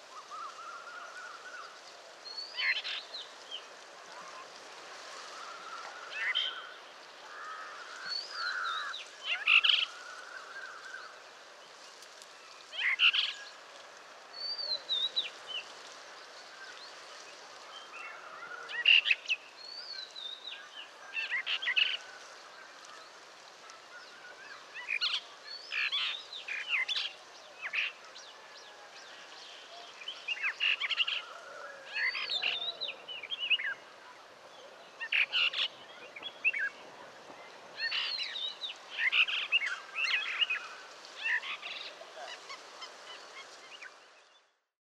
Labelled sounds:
Brahminy Starling (Sturnia pagodarum)
- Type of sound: call